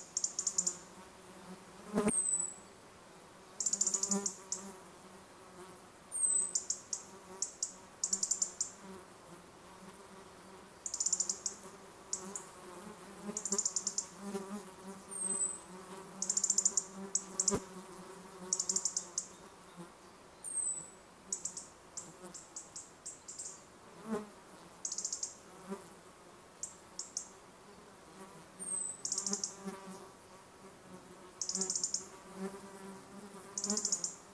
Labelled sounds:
European Robin (Erithacus rubecula)
- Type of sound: alarm call